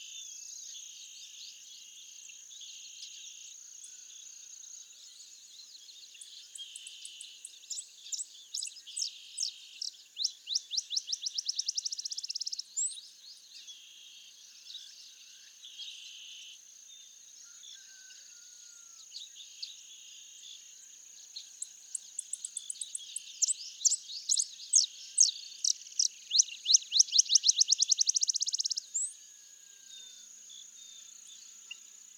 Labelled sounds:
Botteri's Sparrow (Peucaea botterii)
- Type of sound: song